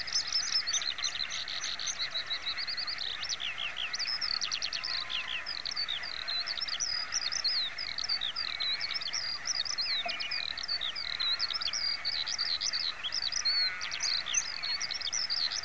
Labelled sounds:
Eurasian Skylark (Alauda arvensis)
- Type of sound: song